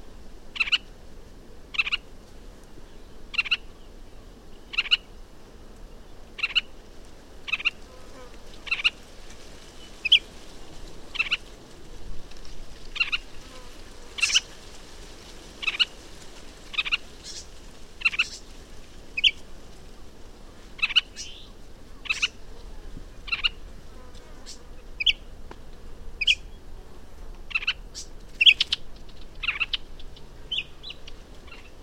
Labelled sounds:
Grey Silky-flycatcher (Ptiliogonys cinereus)
- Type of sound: call